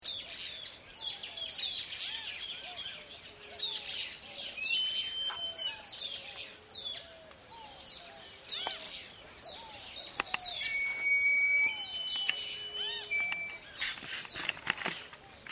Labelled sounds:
Great Black Hawk (Buteogallus urubitinga)
- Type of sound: song
- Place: Bahía Jiquilisco-Cantón Salinas de Sisiguayo, El Salvador
- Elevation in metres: 180
- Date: 2014-01-12 09:00
- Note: Desplazándome en una vereda entre maleza seguí el canto y divisé al gavilán perchado en un árbol